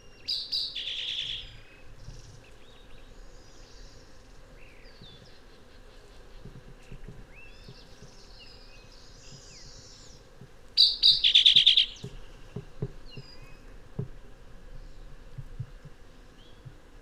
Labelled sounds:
Spotted Towhee (Pipilo maculatus)